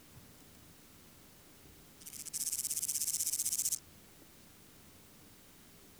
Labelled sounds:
Lesser Mottled Grasshopper (Stenobothrus stigmaticus)
- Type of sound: calling song
- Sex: male
- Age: adult
- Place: N.P.Veluwezoom, Beekhuizerhei, Netherlands
- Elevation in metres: 85
- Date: 1992-09-09
- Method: studio recording
- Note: zacht, op 0.24